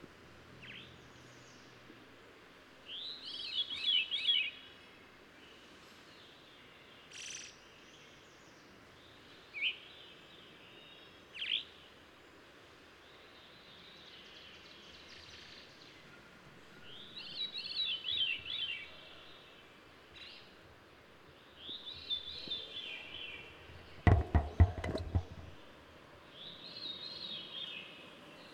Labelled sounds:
Veery (Catharus fuscescens)
- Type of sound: song
- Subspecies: fuscescens
- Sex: male
- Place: White Clay Creek State Park, New Castle County, Delaware (Thompson Station Road), United States
- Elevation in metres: 40
- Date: 2013-06-19 10:00
- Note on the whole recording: Subject ~8m in tree. Mixed-hardwood mesic forest. Subject is a known color-banded male and appears on the cover of the journal Auk: Ornithological Advances, October 2017 issue